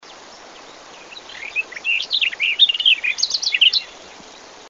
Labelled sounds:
Garden Warbler (Sylvia borin)
- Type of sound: song
- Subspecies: borin
- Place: Domaine du Rey, Lignairolles, France
- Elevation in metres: 200
- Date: 2008-05-20